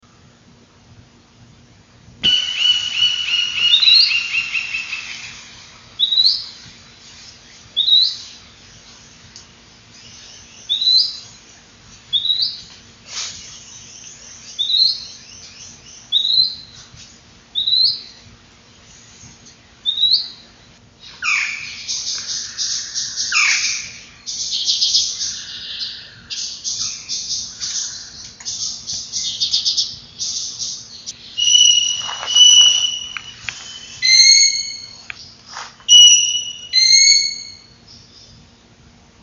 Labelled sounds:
Bay Woodpecker (Blythipicus pyrrhotis)
- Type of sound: call, song
- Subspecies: pyrrhotis
- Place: Namdapha, India
- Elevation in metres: 500
- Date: 2005-01-15 10:00